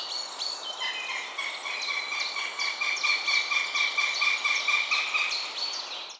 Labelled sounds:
Northern Goshawk (Accipiter gentilis)
- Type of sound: call
- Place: Frankfurt am Main, Darmstadt, Hessen, Germany
- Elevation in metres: 140
- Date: 2019-06-13 07:00
- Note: Aufnahme unter einem Habicht-Horst